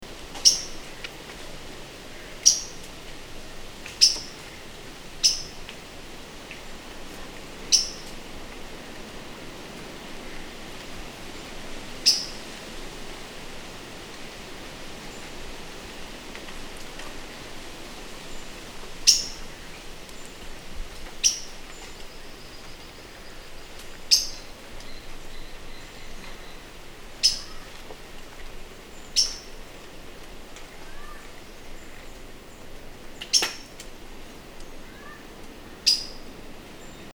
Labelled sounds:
Rufous-breasted Leaftosser (Sclerurus scansor)
- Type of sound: chamado
- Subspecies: cearensis
- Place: Parque das Trilhas, Guaramiranga-CE, Ceará, Brazil
- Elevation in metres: 880
- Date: 2014-06-14 11:30